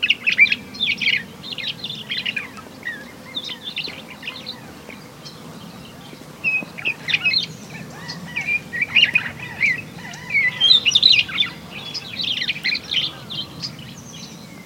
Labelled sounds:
Western Meadowlark (Sturnella neglecta)
- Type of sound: song